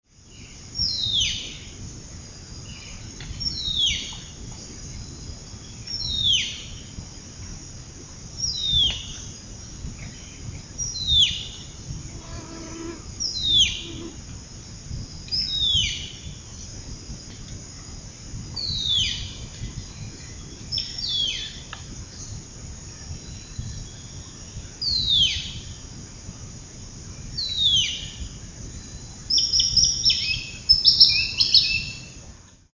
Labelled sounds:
Dusky Broadbill (Corydon sumatranus)
- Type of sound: call, song
- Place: Upper Maruwai catchment, Central Kalimantan, Indonesia
- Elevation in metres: 250
- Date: 2006-03-01 8:30
- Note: Single bird in canopy at edge of clearing in heath forest (kerangas)